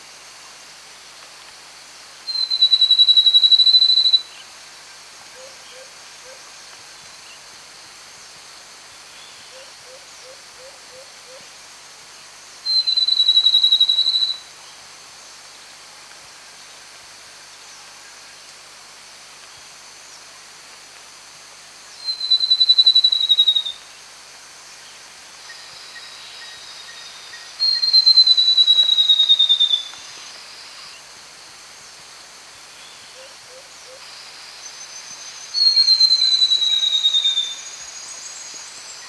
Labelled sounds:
Grey-throated Babbler (Stachyris nigriceps)
- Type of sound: song
- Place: The Gap (near Fraser's Hill), Selangor, Malaysia
- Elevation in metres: 850
- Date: 1988-04-07 07:30